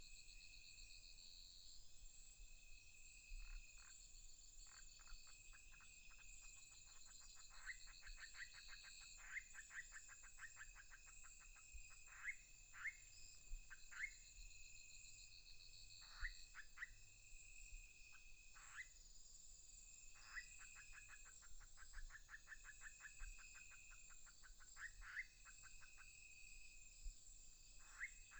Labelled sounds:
Least Poorwill (Siphonorhis brewsteri)
- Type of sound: call, song
- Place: Rabo de Gato, Independencia, Dominican Republic
- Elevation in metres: 420
- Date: 2017-06-07 19:30